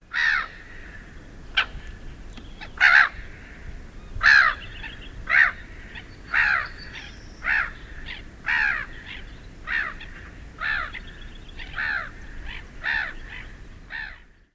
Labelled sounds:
Black-headed Gull (Chroicocephalus ridibundus)
- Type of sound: call
- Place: Eerolanlahti, Jyväskylä, Central Finland, Finland
- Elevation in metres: 90
- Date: 2007-05-23 07:00